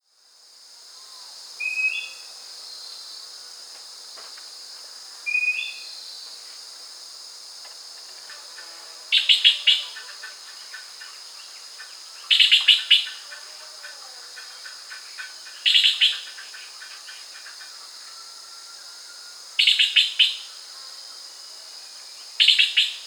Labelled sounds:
Red-billed Blue Magpie (Urocissa erythroryncha)
- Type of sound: call
- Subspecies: occipitalis
- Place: Back to Nature Eco Resort - Pokhara, Kaski, Gandaki Province, Nepal
- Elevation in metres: 1030
- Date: 2023-11-01 08:27